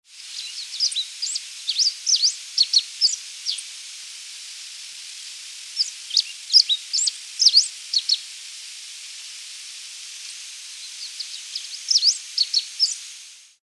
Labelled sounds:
Black-and-chestnut Warbling Finch (Poospiza whitii)
- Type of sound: song
- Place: La Cumbre, Cordoba, Argentina
- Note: Sometimes considered a full species: 'Black-and-chestnut Warbling-Finch' From Birds Sounds of Southern South America by Lopez-Lanus (2008)